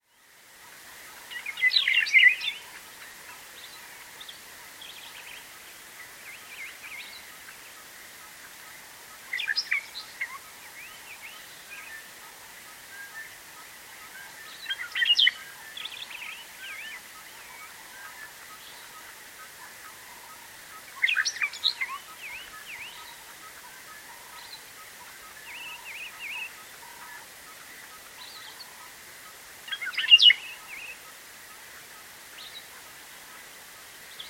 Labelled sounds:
Black-bellied Starling (Notopholia corusca)
- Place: Ndlambe Local Municipality (near Bathurst), Western District, Eastern Cape, South Africa
- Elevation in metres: 40
- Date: 2022-09-10 08:12
- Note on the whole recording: Calling from the top of a tree in valley bush